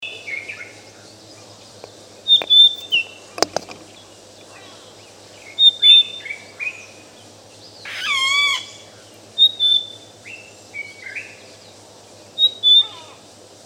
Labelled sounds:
Golden-tailed Woodpecker (Campethera abingoni)
- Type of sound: call
- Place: Hoedspruit, Mopani, Limpopo, South Africa
- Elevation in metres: 550
- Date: 2018-12-27 07:00